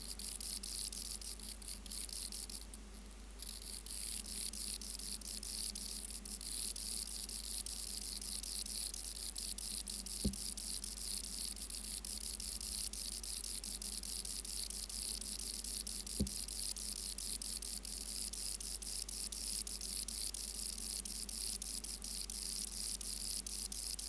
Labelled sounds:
Chorthippus karelini
- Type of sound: courtship song